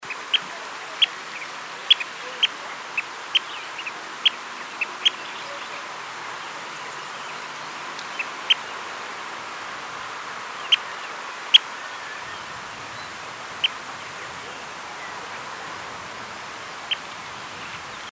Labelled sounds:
Wilson's Plover (Charadrius wilsonia)
- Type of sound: call
- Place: Barra Grande, Peninsula de Maraú, BA, Brazil
- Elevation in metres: 1
- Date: 2007-09-27 08:48
- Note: One bird walking on the beach